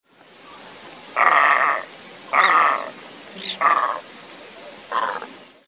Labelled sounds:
Great Egret (Ardea alba)
- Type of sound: call
- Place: Bushwillow Estate, Vaalkop Dam Nature Reserve, near Beestekraal, North West, South Africa
- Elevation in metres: 1000
- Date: 2015-12-24 17:00
- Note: A bird calling in flight after being disturbed